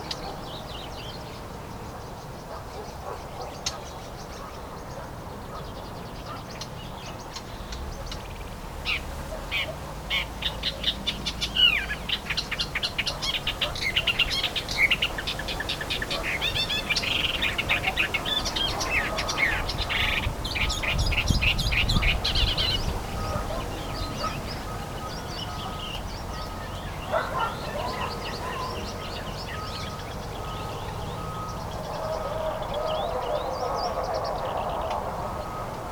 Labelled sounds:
Thick-billed Warbler (Arundinax aedon)
- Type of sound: song